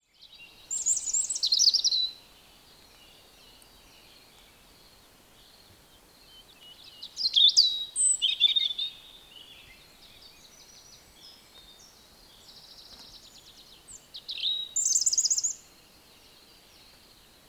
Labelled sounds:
European Robin (Erithacus rubecula)
- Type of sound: song
- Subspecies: rubecula
- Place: Termes, Lozère, Languedoc-Roussillon Midi-Pyrénées, France
- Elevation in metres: 1200
- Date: 2016-06-05 10:15